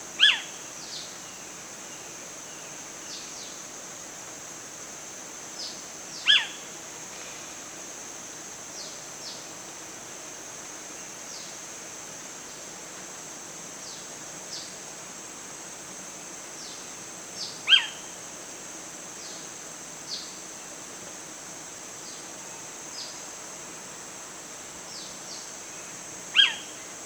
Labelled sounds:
Hooded Pitta (Pitta sordida)
- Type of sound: alarm call